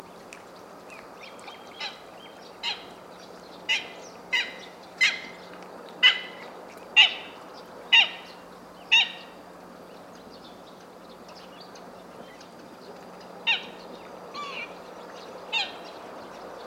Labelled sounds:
Black-winged Stilt (Himantopus himantopus)
- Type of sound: call, flight call
- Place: L'Alt Empordà (near Castelló d'Empúries), Girona, Catalunya, Spain
- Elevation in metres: 0
- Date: 2016-08-12 06:00
- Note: several birds landing, high pass filter